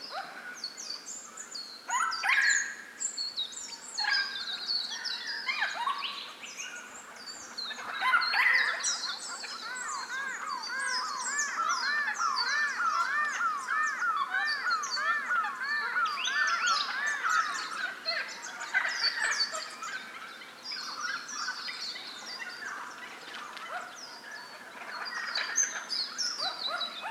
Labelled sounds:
Grey-crowned Babbler (Pomatostomus temporalis)